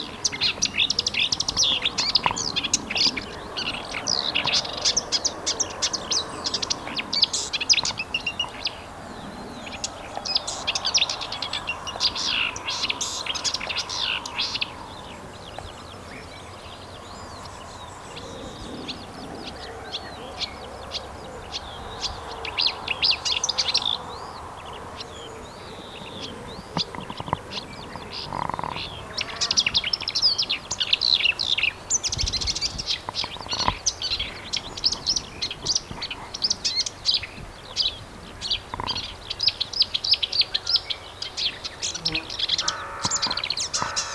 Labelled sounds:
Marsh Warbler (Acrocephalus palustris)
- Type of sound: song